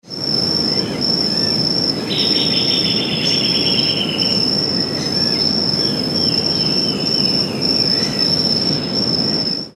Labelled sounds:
Narrow-billed Woodcreeper (Lepidocolaptes angustirostris)
- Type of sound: song
- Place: Jujuy: PN Calilegua: Aguas Negras, Argentina
- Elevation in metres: 600
- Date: 2000-02-09 12:00